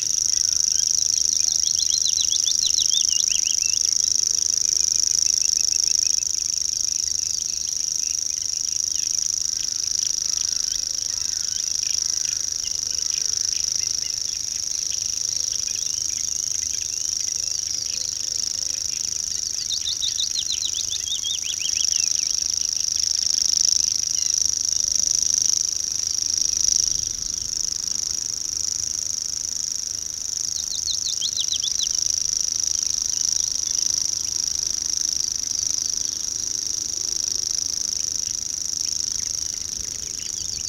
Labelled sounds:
Common Grasshopper Warbler (Locustella naevia)
- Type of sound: song